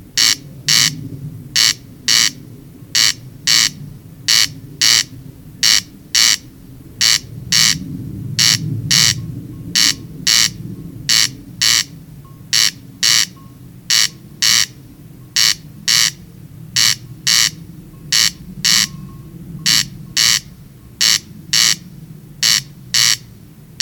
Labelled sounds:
Corn Crake (Crex crex)
- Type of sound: song